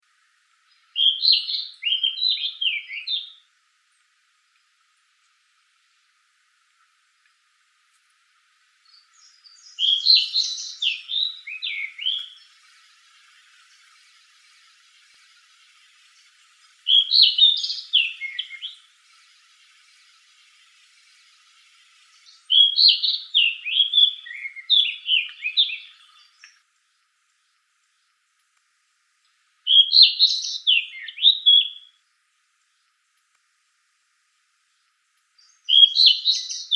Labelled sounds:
Green-backed Flycatcher (Ficedula elisae)
- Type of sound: song
- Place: Wuling Shan Nature Reserve, Hebei Province, China
- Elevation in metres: 1800
- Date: 2021-06-19 06:41